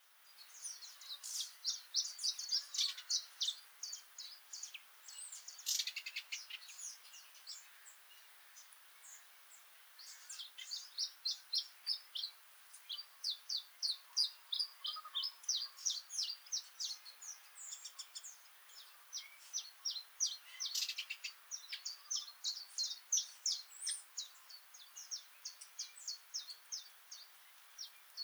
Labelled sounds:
Iberian Chiffchaff (Phylloscopus ibericus)
- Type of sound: song
- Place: Technopôle, Dakar, Senegal
- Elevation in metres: 0
- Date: 2017-12-31 09:00
- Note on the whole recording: Most typical song phrases from 0:27. First record in Dakar region it seems, though it's probably regular here